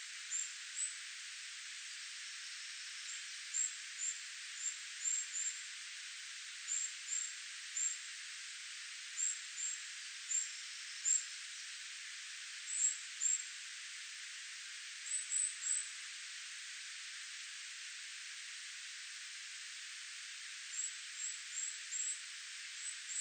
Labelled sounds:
Goldcrest (Regulus regulus)
- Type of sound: call